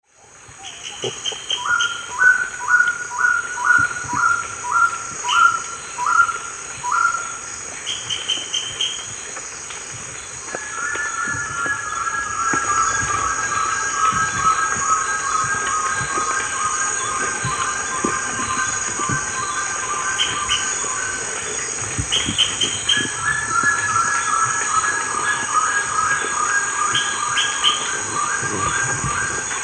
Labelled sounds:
Rufous-fronted Wood Quail (Odontophorus erythrops)
- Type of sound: song
- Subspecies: parambae
- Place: Pichincha: Río Silanche N Simón Bolívar, Ecuador
- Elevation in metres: 480
- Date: 1997-05-29 07:00